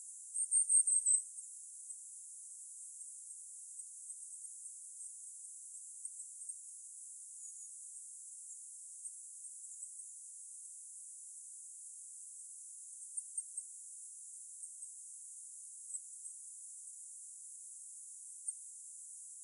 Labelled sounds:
Goldcrest (Regulus regulus)
- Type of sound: call